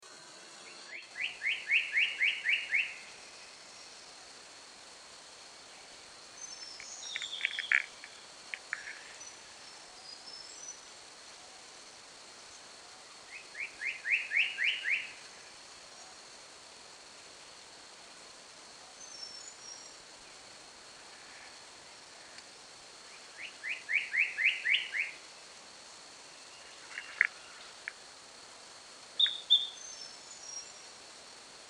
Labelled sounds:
White-throated Treecreeper (Cormobates leucophaea)
- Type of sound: song
- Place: Mt. Spec, Townsville City, Queensland, Australia
- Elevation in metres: 650
- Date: 1998-12-07 09:40
- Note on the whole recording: Bird not seen, believed to be this species